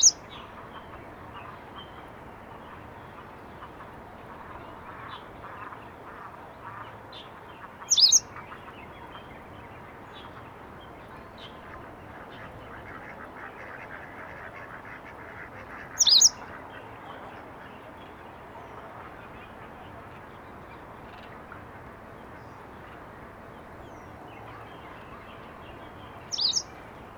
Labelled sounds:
White Wagtail (Motacilla alba)
- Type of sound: call